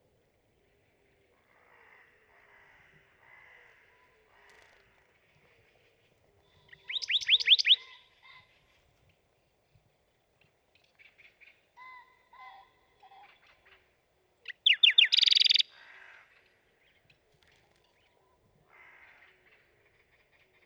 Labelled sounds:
Radde's Warbler (Phylloscopus schwarzi)
- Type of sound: song